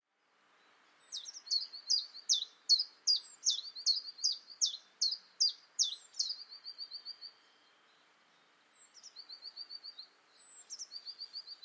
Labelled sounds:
Common Chiffchaff (Phylloscopus collybita)
- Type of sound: song
- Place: Kudowa-Zdrój, kłodzki, Województwo dolnośląskie, Poland
- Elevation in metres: 360
- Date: 2023-03-30 11:25